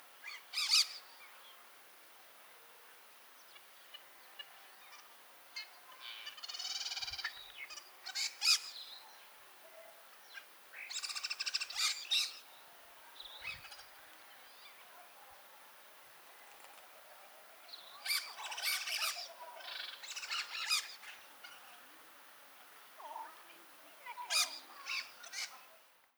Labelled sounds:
Spotless Starling (Sturnus unicolor)
- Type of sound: call
- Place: Tighanimine, Agadir-Ida-Ou Tanane, Souss Massa, Morocco
- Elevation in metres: 180
- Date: 2018-10-14 08:30